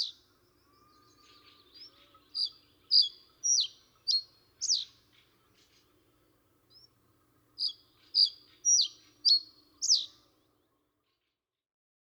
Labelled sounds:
Common Reed Bunting (Emberiza schoeniclus)
- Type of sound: song